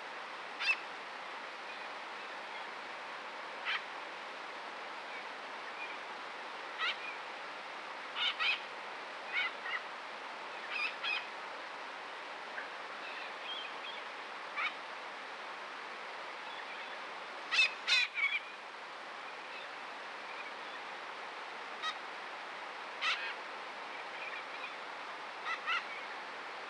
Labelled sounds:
Golden-plumed Parakeet (Leptosittaca branickii)
- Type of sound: call